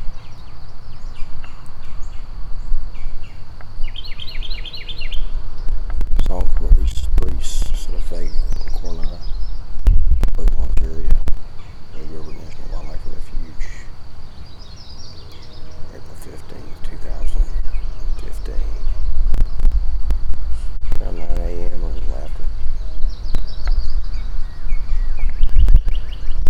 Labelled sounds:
Myrtle Warbler (Setophaga coronata)